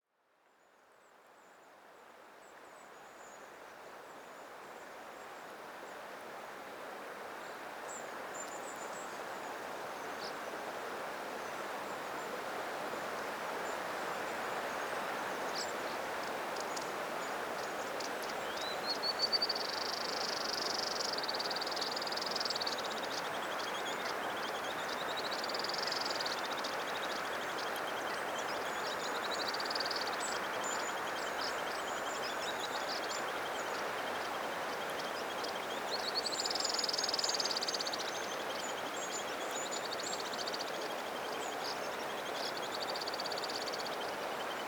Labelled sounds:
Dark-bellied Cinclodes (Cinclodes patagonicus)
- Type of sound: call, duet, song
- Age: adult
- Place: San Juan - Rio Maipo, Chile
- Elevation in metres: 10
- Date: 2022-06-21 07:00
- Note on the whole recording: ZOOM0004 - Churrete Patagonico - Dueto .WAV